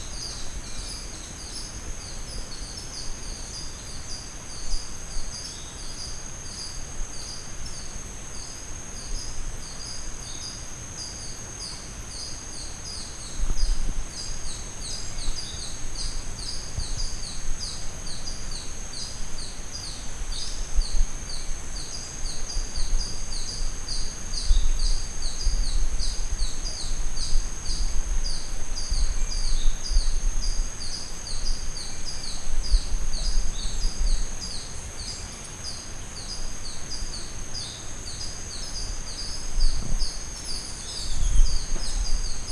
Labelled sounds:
Long-billed Hermit (Phaethornis longirostris)
- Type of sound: song